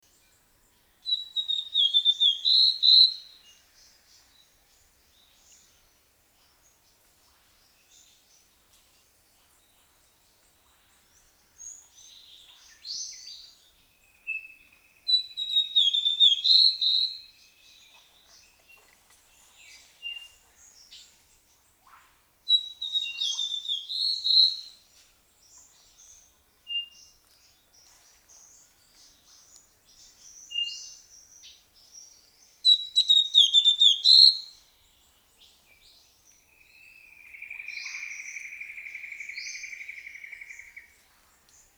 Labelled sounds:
Rose Robin (Petroica rosea)
- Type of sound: song
- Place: O'Reilly's Rainforest Retreat, Lamington National Park, Queensland, Australia
- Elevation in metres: 900
- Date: 2016-01-04 07:50
- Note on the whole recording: songs from a bird at mid-height in a tall viny tangle in tall rainforest